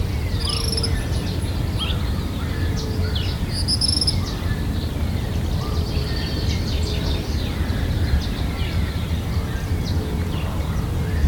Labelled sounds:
Tropical Kingbird (Tyrannus melancholicus)
- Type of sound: song
- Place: Victoria, Entre Ríos, Argentina
- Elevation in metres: 10
- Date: 2018-10-15 08:00